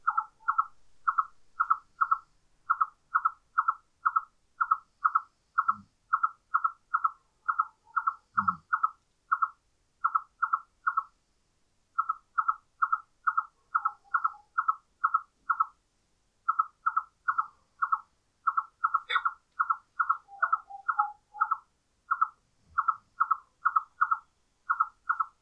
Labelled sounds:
Red-necked Nightjar (Caprimulgus ruficollis)
- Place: Cuenca Alta del Manzanares (near Soto del Real), Madrid, Comunidad de Madrid, Spain
- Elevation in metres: 900
- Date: 2023-07-04 05:00
- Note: Noise reduction on Audacity